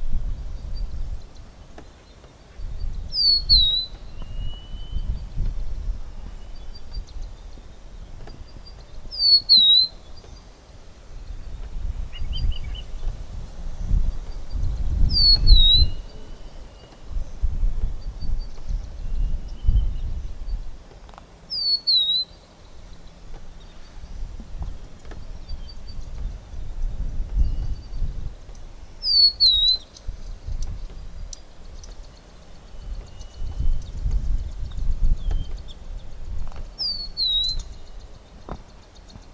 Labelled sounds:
Rufous-naped Lark (Mirafra africana)
- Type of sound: call